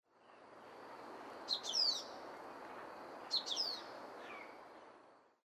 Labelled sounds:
Olive-backed Sunbird (Cinnyris jugularis)
- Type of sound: song
- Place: Cairns, Queensland, Australia
- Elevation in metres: 0
- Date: 2015-08-11 08:30